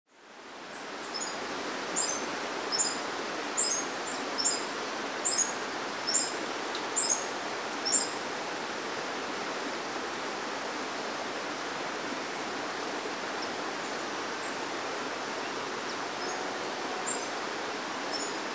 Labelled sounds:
Streak-necked Flycatcher (Mionectes striaticollis)
- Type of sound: song
- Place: Parque Universitario (PUEAR), Universidad Nacional de Loja, Loja, Ecuador
- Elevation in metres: 2300
- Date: 2013-10-20 08:45